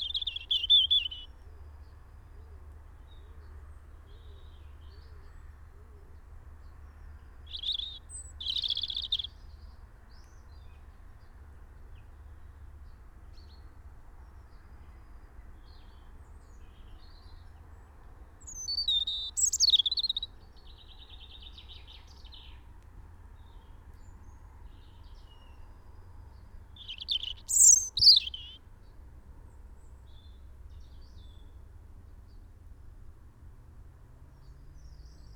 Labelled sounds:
European Robin (Erithacus rubecula)
- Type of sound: song